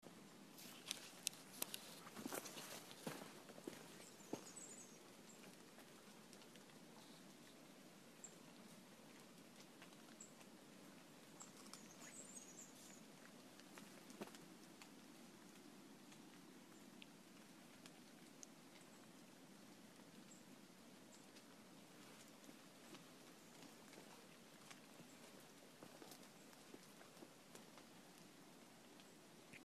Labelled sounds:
Mountain Wren (Troglodytes solstitialis)
- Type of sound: song
- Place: Santuario Historico Machu Picchu, Urubamba, Cuzco, Peru
- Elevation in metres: 3200
- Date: 2014-07-25 14:00
- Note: Heard during the afternoon